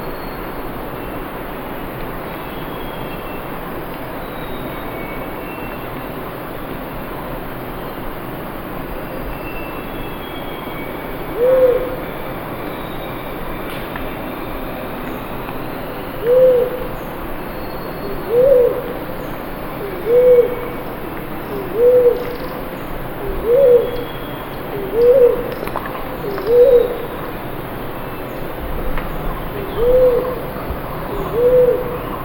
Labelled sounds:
Barred Cuckoo-Dove (Macropygia unchall)
- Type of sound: song